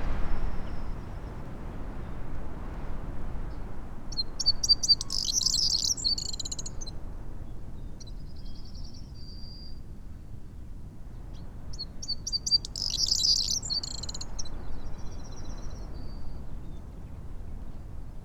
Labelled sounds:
Corn Bunting (Emberiza calandra)